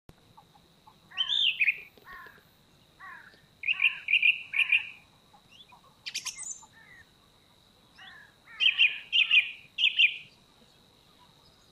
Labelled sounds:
Song Thrush (Turdus philomelos)
- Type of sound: song
- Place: Oder-Spree (near Storkow (Mark)), Brandenburg, Germany
- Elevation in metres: 40
- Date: 2019-04-22 05:42